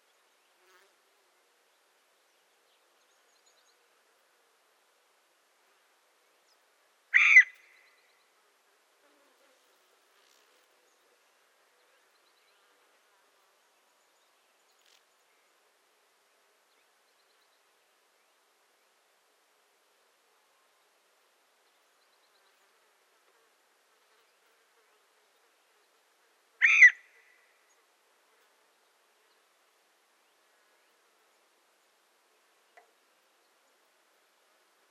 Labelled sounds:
Scaled Quail (Callipepla squamata)